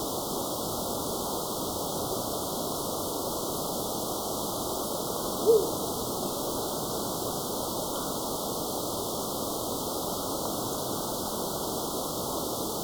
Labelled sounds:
African Wood Owl (Strix woodfordii)
- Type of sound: song